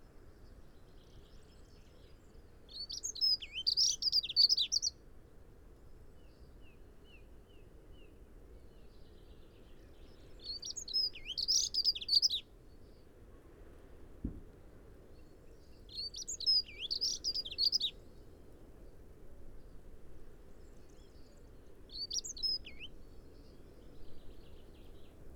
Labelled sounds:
Dunnock (Prunella modularis)
- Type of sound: song